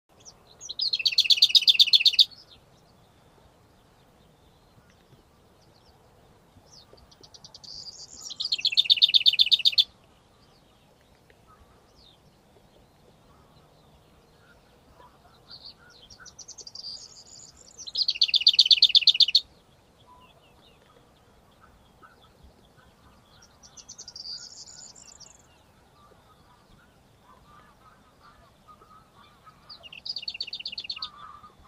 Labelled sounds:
Lesser Whitethroat (Curruca curruca)
- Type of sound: song
- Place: Dahme-Spreewald (near Heidesee), Brandenburg, Germany
- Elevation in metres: 40
- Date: 2016-04-29 06:10